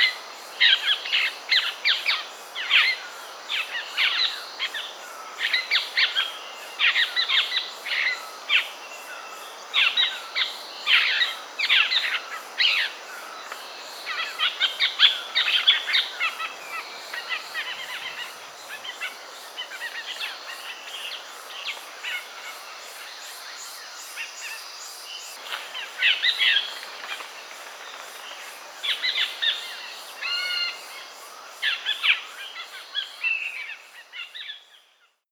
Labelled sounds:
Black Bulbul (Hypsipetes leucocephalus)
- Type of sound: call